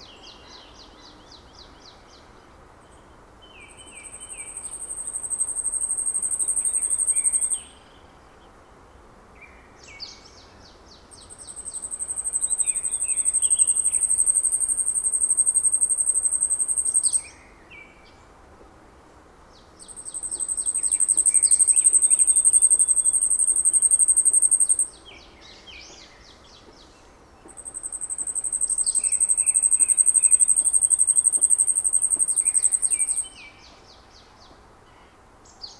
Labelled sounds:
Asian Stubtail (Urosphena squameiceps)
- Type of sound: song